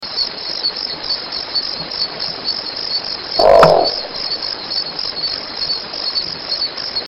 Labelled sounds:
Rusty-barred Owl (Strix hylophila)
- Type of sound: call
- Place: Gleba maior Reserva Biológica Estadual do Sassafrás, Doutor Pedrinho, Santa Catarina, Brazil
- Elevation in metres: 920
- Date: 2007-10-06 19:14